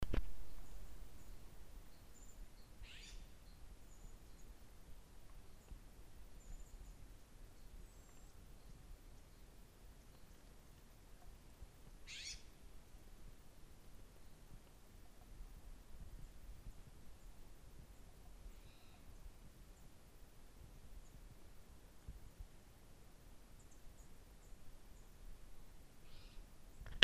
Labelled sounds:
Woodhouse's Scrub Jay (Aphelocoma woodhouseii)
- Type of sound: call
- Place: Hunter Canyon, Cochise County, Arizona, United States
- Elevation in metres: 1900
- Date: 2016-12-23 13:00